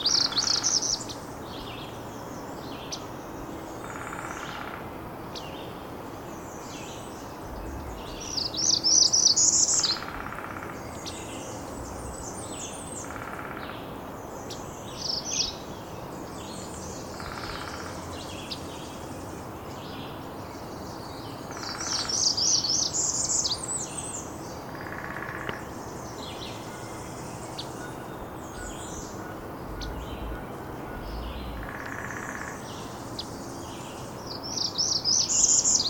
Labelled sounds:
Northern Parula (Setophaga americana)
- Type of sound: song